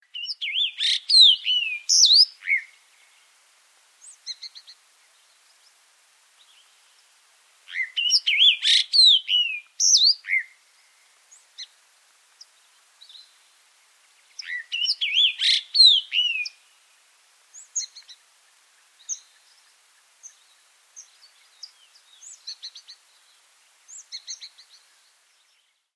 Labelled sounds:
Cape Rock Thrush (Monticola rupestris)
- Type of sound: call, song
- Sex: female
- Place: Kowie River valley, Bathurst District, Eastern Cape, South Africa
- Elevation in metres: 110
- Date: 2021-06-27 10:07
- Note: Female singing from near a cliff face next to a stream. Male nearby